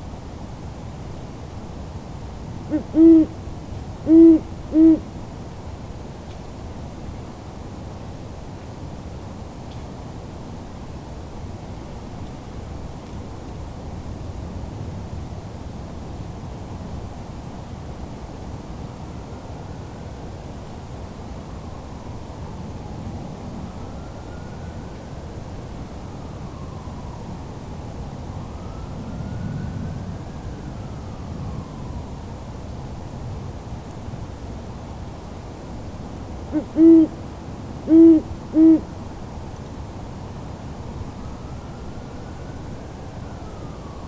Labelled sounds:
Great Horned Owl (Bubo virginianus)
- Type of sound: call